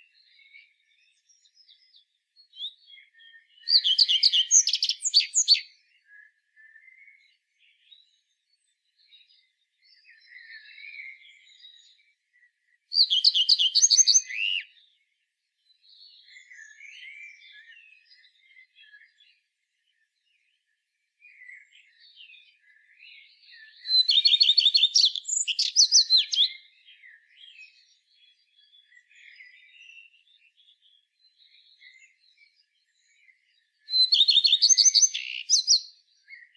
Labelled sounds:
Common Redstart (Phoenicurus phoenicurus)
- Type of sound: song